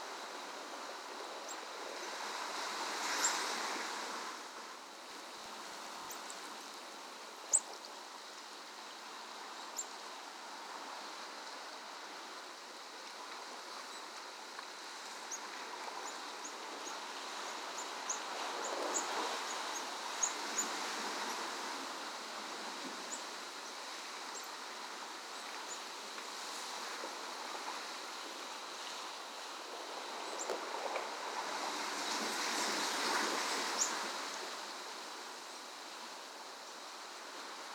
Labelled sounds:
Pigeon Guillemot (Cepphus columba)